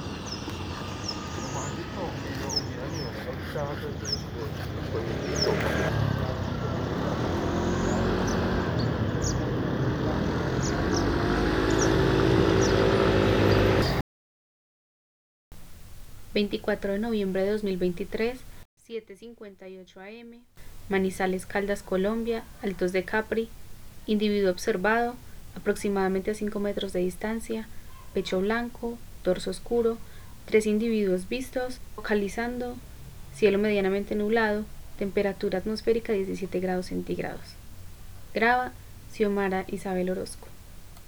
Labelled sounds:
Blue-and-white Swallow (Pygochelidon cyanoleuca)